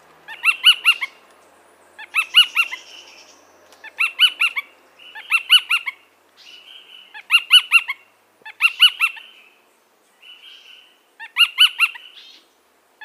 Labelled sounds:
Caracas Tapaculo (Scytalopus caracae)
- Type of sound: song